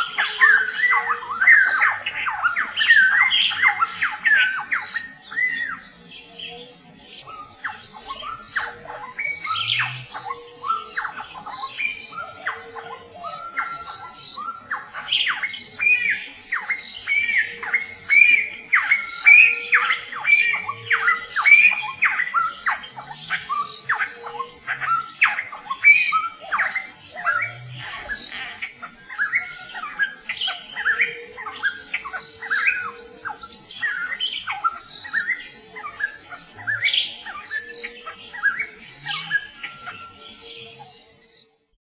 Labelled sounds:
Rufous-backed Wren (Campylorhynchus capistratus)
- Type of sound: song